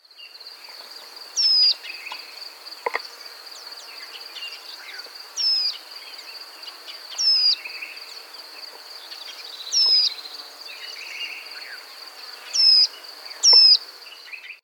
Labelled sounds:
Abyssinian White-eye (Zosterops abyssinicus)
- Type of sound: call
- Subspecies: arabs
- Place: Ayn Hamran, Dhofar Governorate, Oman
- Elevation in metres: 110
- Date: 2017-11-25 06:15
- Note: Bird not seen, but probably perched just above me in a fig tree. Recording equipment : Olympus LS-12 + Sennheiser ME66 Sound editing : Light high pass filtering with Audacity